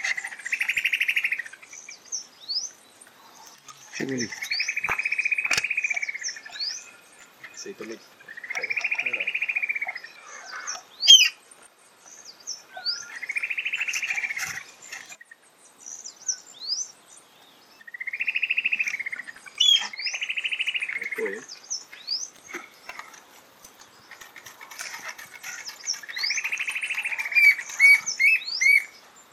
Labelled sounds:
Great Xenops (Megaxenops parnaguae)
- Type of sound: song